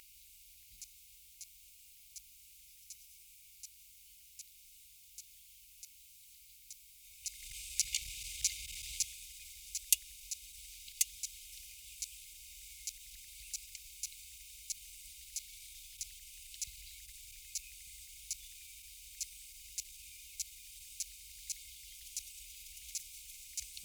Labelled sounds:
Poecilimon pergamicus
- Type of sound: calling song
- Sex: male
- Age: adult
- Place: Lesbos/Mytilini, Moria (aqueduct), Greece
- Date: 1993-05-28
- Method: studio recording
- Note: Filename: pope9312.wav; tape no.: U51/93g